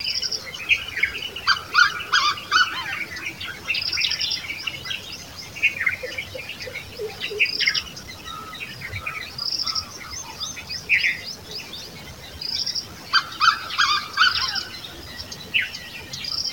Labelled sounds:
Grey Junglefowl (Gallus sonneratii)
- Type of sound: song
- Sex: male
- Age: adult
- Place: Peringassery, Theni, Tamil Nadu, India
- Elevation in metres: 440
- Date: 2021-04-11 07:00